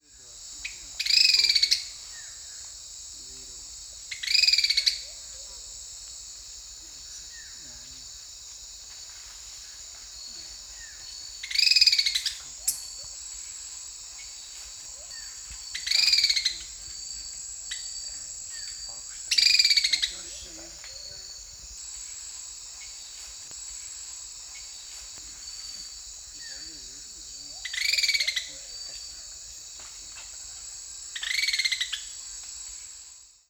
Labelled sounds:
White-eyed Tody-Tyrant (Hemitriccus zosterops)
- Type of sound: song
- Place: Presidente Figueiredo, Amazonas, Brazil
- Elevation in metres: 180
- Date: 2019-03-30 08:20